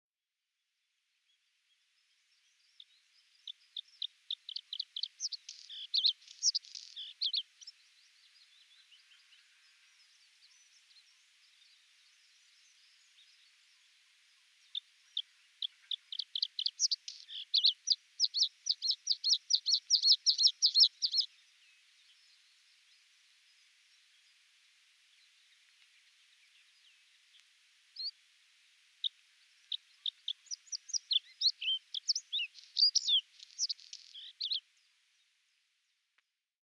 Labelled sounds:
Bluethroat (Luscinia svecica)
- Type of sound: song
- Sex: male
- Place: Renesse, Schouwen-Duiveland, Zeeland, Netherlands
- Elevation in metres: 0
- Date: 2022-03-29 09:15